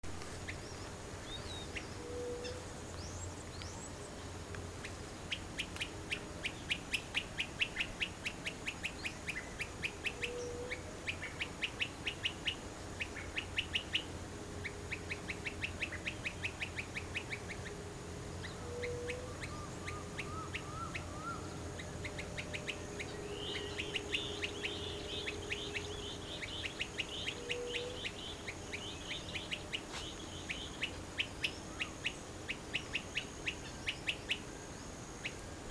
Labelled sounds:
Brown-crested Flycatcher (Myiarchus tyrannulus)
- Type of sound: call
- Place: vereda El Delirio, Orocue, Casanare, Colombia
- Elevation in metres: 130
- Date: 2012-02-11 07:20